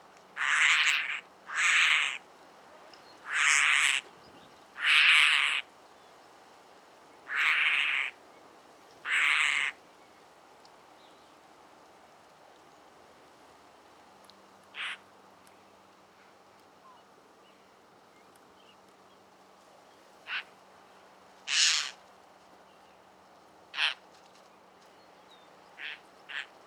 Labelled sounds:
Eurasian Hoopoe (Upupa epops)
- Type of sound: call, flight call, calls from a perch then in flight
- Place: Arrondissement d'Arles (near Arles), Bouches-du-Rhone, Provence-Alpes-Côte d'Azur, France
- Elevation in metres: 0
- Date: 2023-04-10 08:30